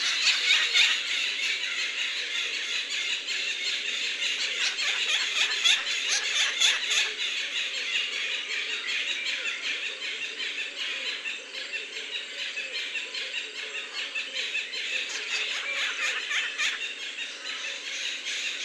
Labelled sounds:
Hartlaub's Babbler (Turdoides hartlaubii)
- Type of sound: call